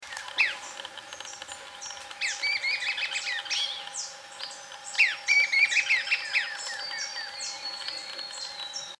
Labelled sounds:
Black-capped Piprites (Piprites pileata)
- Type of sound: call, song
- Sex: male
- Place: Campos do Jordão, São Paulo, Brazil
- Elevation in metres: 1600
- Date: 2016-12-09 06:30